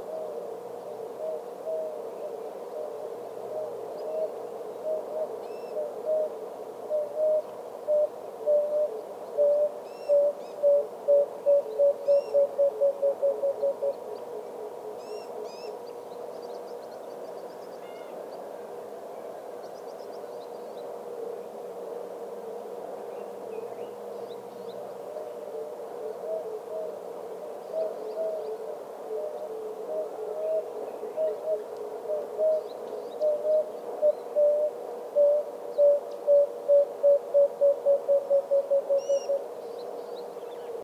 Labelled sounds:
Emerald-spotted Wood Dove (Turtur chalcospilos)
- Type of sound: song